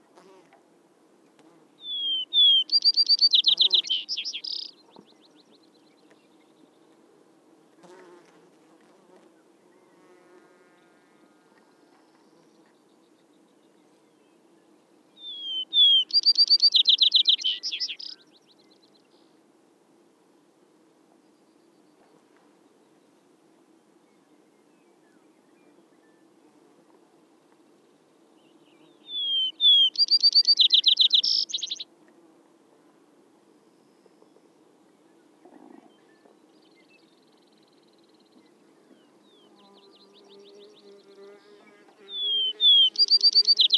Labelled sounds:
Vesper Sparrow (Pooecetes gramineus)
- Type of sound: song